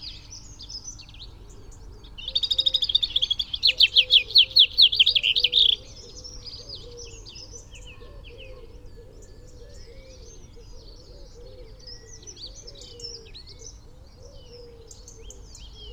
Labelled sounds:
European Robin (Erithacus rubecula)
- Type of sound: song